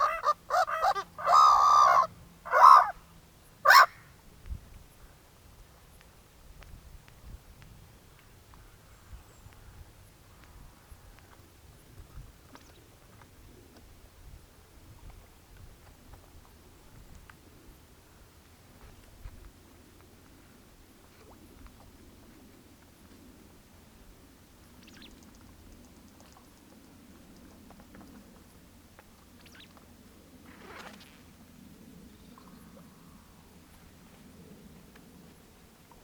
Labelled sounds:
Black-headed Gull (Chroicocephalus ridibundus)